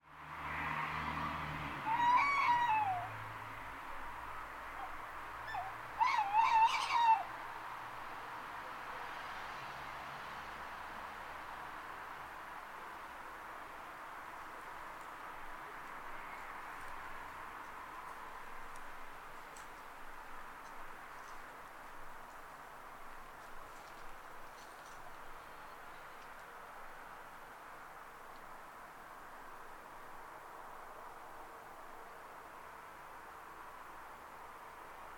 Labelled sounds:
Tawny Owl (Strix aluco)
- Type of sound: subsong
- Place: Głogów (near Ruszowice), głogowski, Województwo dolnośląskie, Poland
- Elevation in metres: 100
- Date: 2022-08-18 00:30
- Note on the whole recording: probably young male 5 songs: 0:01, 1:01, 1:53, 2:30, 3:03